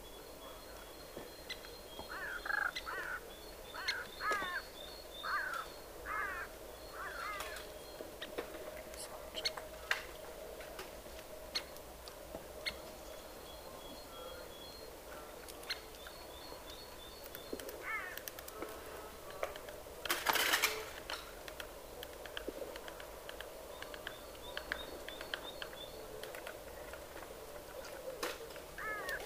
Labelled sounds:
Lesser Spotted Woodpecker (Dryobates minor)
- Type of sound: call